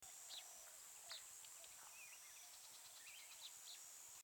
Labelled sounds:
Richard's Pipit (Anthus richardi)
- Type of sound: call
- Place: Kiat Ngong wetland, Laos
- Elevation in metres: 150
- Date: 2008-12-20 06:00